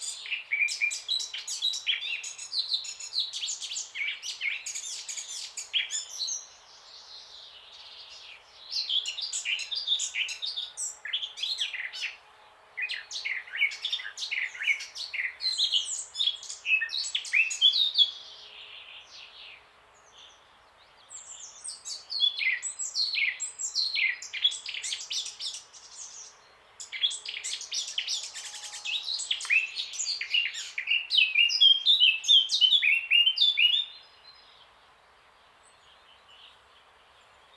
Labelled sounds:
Eurasian Blackcap (Sylvia atricapilla)
- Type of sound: song